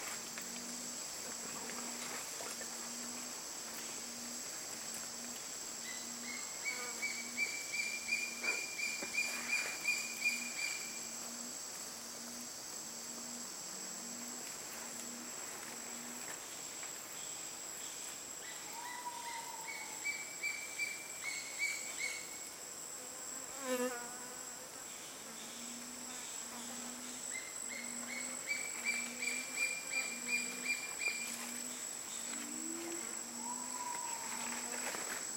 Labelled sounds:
Variable Goshawk (Accipiter hiogaster)
- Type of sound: alarm call
- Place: South Wasile, East Halmahera, North Maluku, Indonesia
- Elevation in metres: 50
- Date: 2014-07-20 12:00
- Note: Bird calling near the nest. Two birds heard, probably male and female